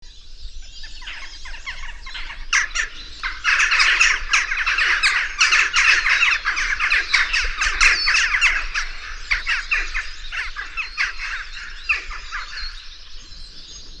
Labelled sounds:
Western Jackdaw (Coloeus monedula)
- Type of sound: flight call
- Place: Tierra de Sepúlveda (near Villar de Sobrepeña), Segovia, Castile and León, Spain
- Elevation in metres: 950
- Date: 2012-04-04 08:00